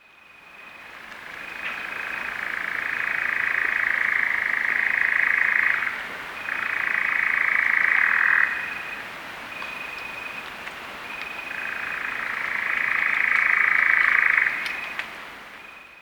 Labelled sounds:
European Nightjar (Caprimulgus europaeus)
- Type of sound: song
- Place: Sierra de las Nieves (near Ojén), Málaga, Andalusia, Spain
- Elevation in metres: 850
- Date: 2014-06-11 22:30